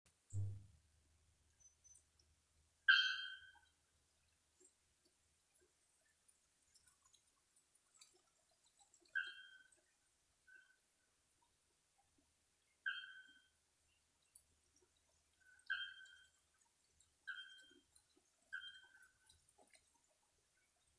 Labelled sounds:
Bare-throated Bellbird (Procnias nudicollis)
- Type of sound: song
- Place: Cananéia, São Paulo, Brazil
- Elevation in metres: 50
- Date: 2019-11-01 08:04
- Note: Atlantic Forest